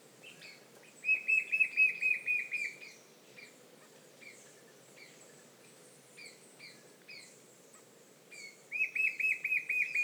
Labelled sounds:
White-shouldered Fire-eye (Pyriglena leucoptera)
- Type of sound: call, song
- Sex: female, male
- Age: adult
- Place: RPPN Serra Bonita, Camacan-BA, Bahia, Brazil
- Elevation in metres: 800
- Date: 2021-07-07 10:20